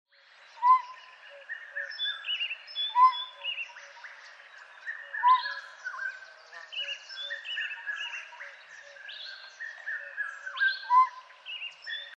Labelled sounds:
Southern Boubou (Laniarius ferrugineus)